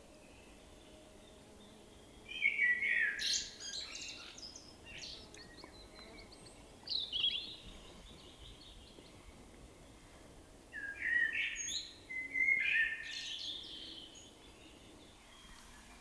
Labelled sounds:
Common Blackbird (Turdus merula)
- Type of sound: song